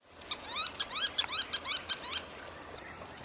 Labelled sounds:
Black-tailed Godwit (Limosa limosa)
- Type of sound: call
- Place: PN Ria Formosa--Quinta do Lago--Salinas, Portugal
- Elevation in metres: 0
- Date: 2022-08-26 06:50